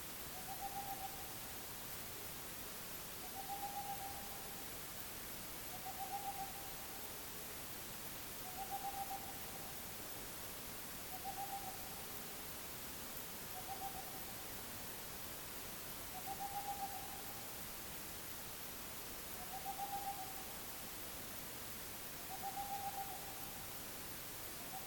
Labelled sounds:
Boreal Owl (Aegolius funereus)
- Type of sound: song